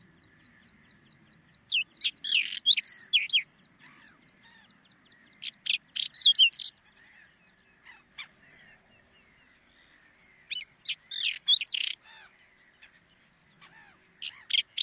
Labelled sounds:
Whinchat (Saxicola rubetra)